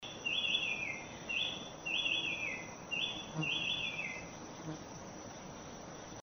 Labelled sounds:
White-breasted Wood Wren (Henicorhina leucosticta)
- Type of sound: call, song
- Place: Pava Negra Nature Reserve - Florencia, Caquetá., Colombia
- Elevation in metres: 1400
- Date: 2020-10-10 14:00
- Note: bosque secundario 1400 m